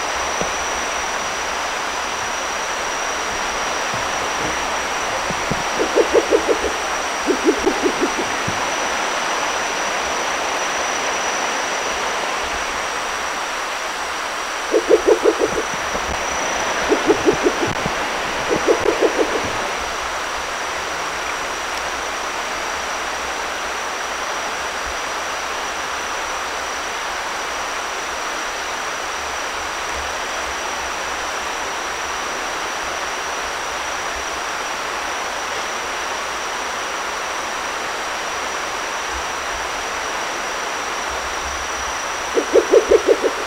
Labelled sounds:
Spectacled Owl (Pulsatrix perspicillata)
- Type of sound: song